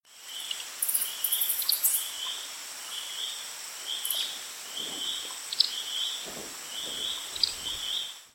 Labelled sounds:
White-banded Swallow (Atticora fasciata)
- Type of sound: flight call
- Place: Regina, Rivière de la Manaré, French Guiana
- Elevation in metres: 50
- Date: 2019-04-22 11:30